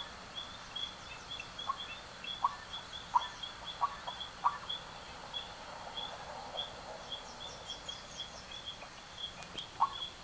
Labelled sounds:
Cauca Guan (Penelope perspicax)